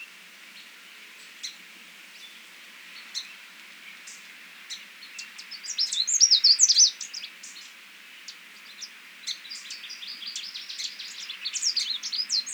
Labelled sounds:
Canada Warbler (Cardellina canadensis)